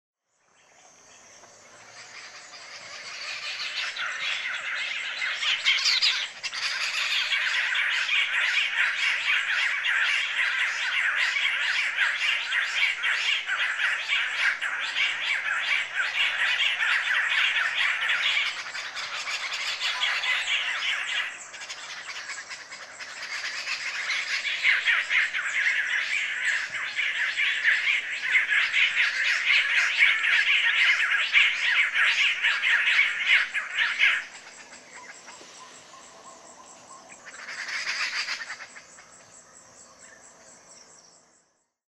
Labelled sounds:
Blackcap Babbler (Turdoides reinwardtii)
- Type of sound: song
- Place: Kombo Central, West Coast Region, Gambia
- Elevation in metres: 20
- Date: 2018-06-17 07:00